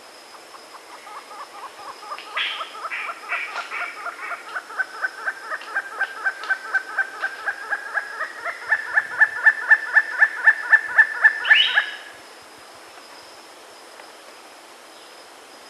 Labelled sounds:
White-collared Kite (Leptodon forbesi)
- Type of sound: song